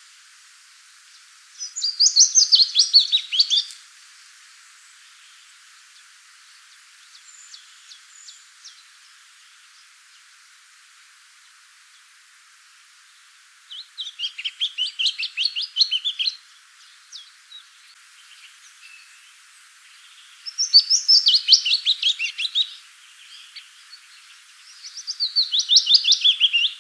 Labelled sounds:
Willow Warbler (Phylloscopus trochilus)
- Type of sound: song